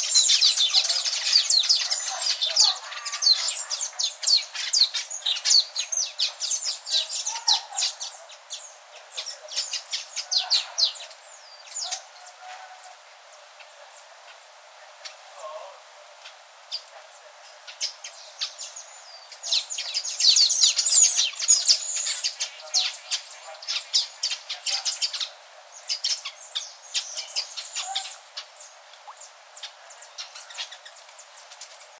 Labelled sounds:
Golden Palm Weaver (Ploceus bojeri)